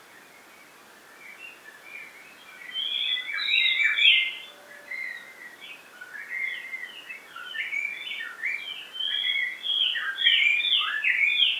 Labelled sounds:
White-browed Robin-Chat (Cossypha heuglini)
- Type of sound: call